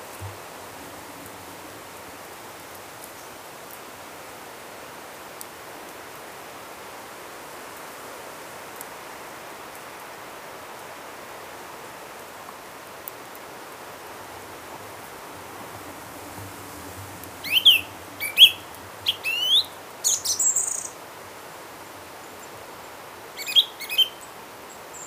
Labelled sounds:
Song Thrush (Turdus philomelos)
- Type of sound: song